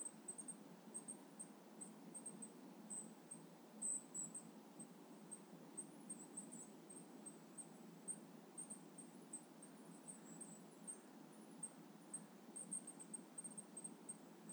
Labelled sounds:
Goldcrest (Regulus regulus)
- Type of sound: call